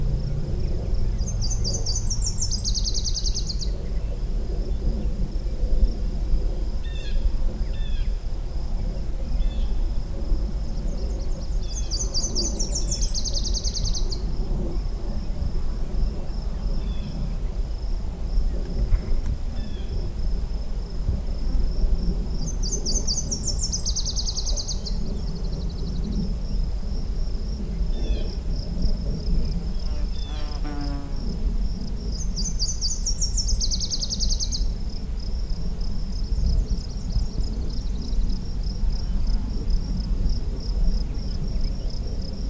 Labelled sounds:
Nashville Warbler (Leiothlypis ruficapilla)
- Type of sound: song
- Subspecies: ruficapilla
- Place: Michigan, Mack Lake, United States
- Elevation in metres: 300
- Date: 2008-06-27